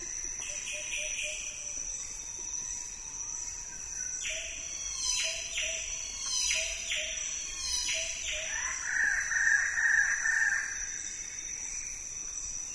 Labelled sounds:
Standardwing (Semioptera wallacii)
- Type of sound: song